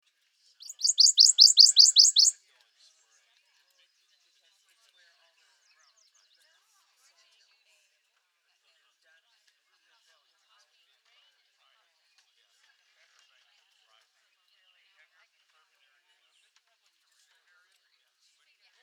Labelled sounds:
Prothonotary Warbler (Protonotaria citrea)
- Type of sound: song
- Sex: male
- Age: adult
- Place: Magee Marsh - boardwalk, Lucas County, Ohio, United States
- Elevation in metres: 170
- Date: 2023-05-15 16:22
- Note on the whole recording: different from any recorded before; three songs along with a mob of us, filtered out for the mp3, long interval between second song and third song after 1:17